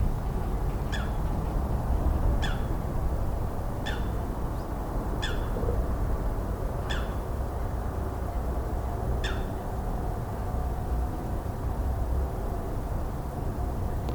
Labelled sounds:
Eurasian Coot (Fulica atra)
- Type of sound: call
- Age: adult
- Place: Livorno, Provincia di Livorno, Toscana, Italy
- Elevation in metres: 10
- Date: 2021-03-16 10:30